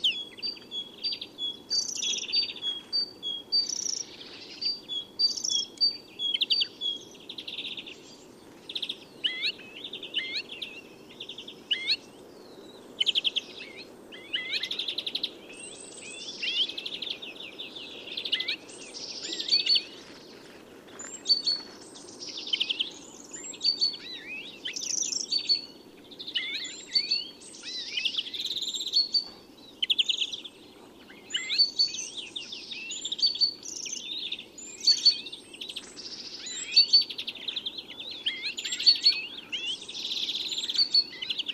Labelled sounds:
European Greenfinch (Chloris chloris)
- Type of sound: call